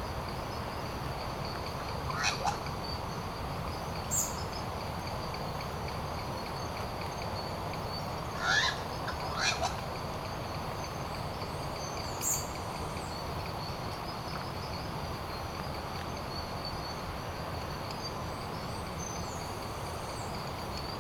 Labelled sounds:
White-necked Crow (Corvus leucognaphalus)
- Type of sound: song